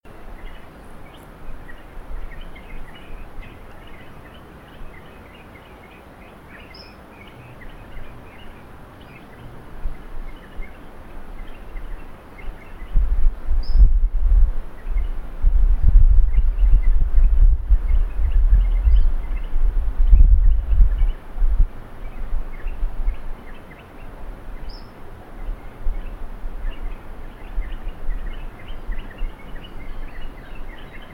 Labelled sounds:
Slender-billed Starling (Onychognathus tenuirostris)
- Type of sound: call, song
- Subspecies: theresae
- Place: Rwenzori Mountains, Western Region, Uganda
- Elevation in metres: 2600
- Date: 2023-06-29 16:00